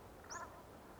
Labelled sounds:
European Rock Pipit (Anthus petrosus)
- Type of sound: flight call
- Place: Observatoire ornithologique (near Hillion), Côtes-d'Armor, Bretagne, France
- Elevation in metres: 0
- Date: 2022-12-01 11:30